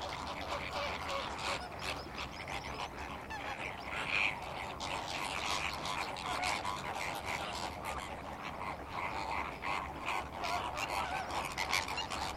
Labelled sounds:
Greater Flamingo (Phoenicopterus roseus)
- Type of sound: call